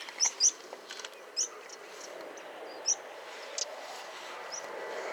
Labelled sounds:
Water Pipit (Anthus spinoletta)
- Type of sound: call, flight call
- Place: Gif-sur-Yvette, Essonne, Île-de-France, France
- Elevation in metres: 70
- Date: 2017-11-18 08:00